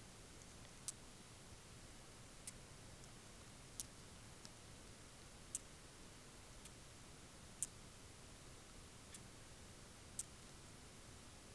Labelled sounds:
Speckled Bush-cricket (Leptophyes punctatissima)
- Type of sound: calling song